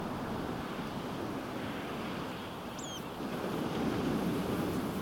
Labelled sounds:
Red-throated Pipit (Anthus cervinus)
- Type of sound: flight call
- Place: Arrondissement de Lorient (near Hoëdic), Morbihan, Brittany, France
- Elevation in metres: 10
- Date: 2021-10-25 16:30